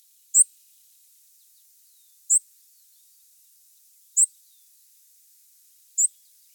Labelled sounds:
White-crowned Sparrow (Zonotrichia leucophrys)
- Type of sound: flight call
- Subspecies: gambelii
- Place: Colorado (near Boulder), Boulder County, Colorado, United States
- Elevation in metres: 1600
- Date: 2017-04-18 09:42
- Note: A "Gambel's" White-crowned Sparrow giving a flight call while perched near Cottonwood Marsh